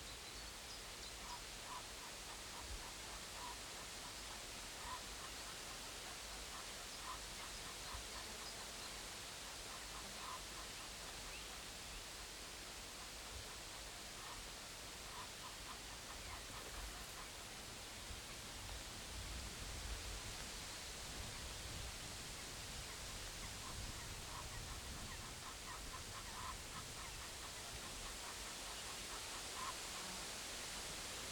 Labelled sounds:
Egyptian Goose (Alopochen aegyptiaca)
- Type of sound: call